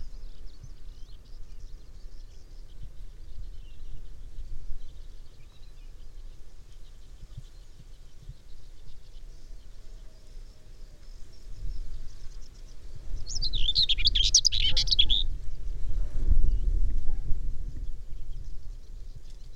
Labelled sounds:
Common Whitethroat (Curruca communis)